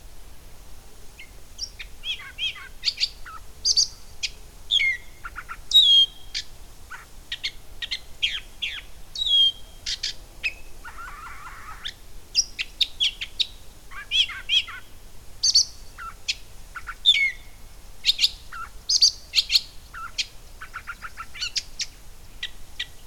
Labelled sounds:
Ocellated Thrasher (Toxostoma ocellatum)
- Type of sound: song
- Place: Monte Alban, Oaxaca 1500 -, Mexico
- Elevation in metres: 1600
- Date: 2001-03-13 07:30